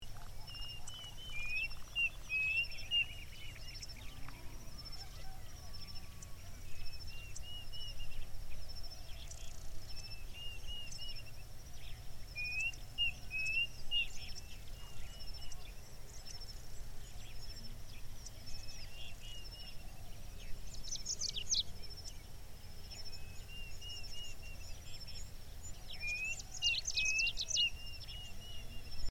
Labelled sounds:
Klaas's Cuckoo (Chrysococcyx klaas)
- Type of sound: song
- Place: Bugisi, Shinyanga region, Tanzania
- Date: 2008-02-17